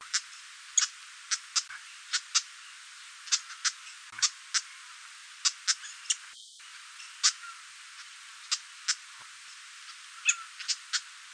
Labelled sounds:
Wren-like Rushbird (Phleocryptes melanops)
- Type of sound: call
- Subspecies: melanops
- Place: Estancia La Candelaria, Lobos, Buenos Aires, Argentina
- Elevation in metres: 30
- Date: 1978-05-13 11:00